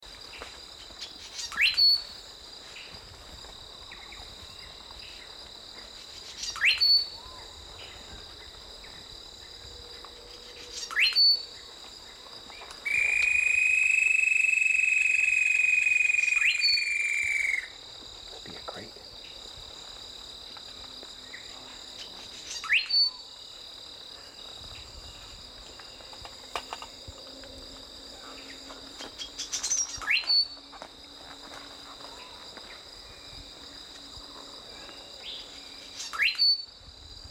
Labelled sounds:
White-bellied Thicket Fantail (Rhipidura leucothorax)
- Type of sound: song
- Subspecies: leucothorax
- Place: Vanapa River area, Central Province, Papua New Guinea
- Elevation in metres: 30
- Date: 1996-08-02 07:00
- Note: Reference: NG1: 1:50-2:30